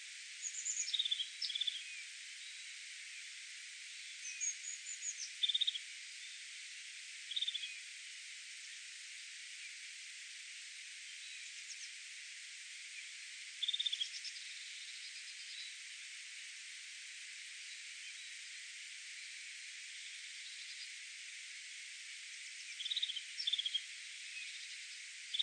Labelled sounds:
European Crested Tit (Lophophanes cristatus)
- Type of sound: call